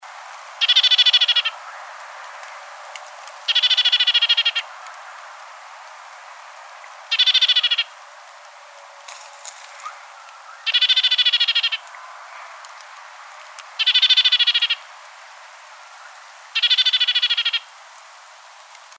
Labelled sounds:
Chinese White-browed Rosefinch (Carpodacus dubius)
- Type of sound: call
- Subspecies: dubius
- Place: Bei Mu-Ping area, Wolong-Balang Shan highway, Sichuan, China
- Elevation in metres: 3350
- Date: 2006-04-26 16:00